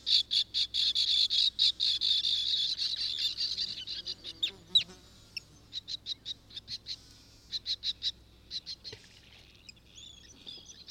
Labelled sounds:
Arctic Tern (Sterna paradisaea)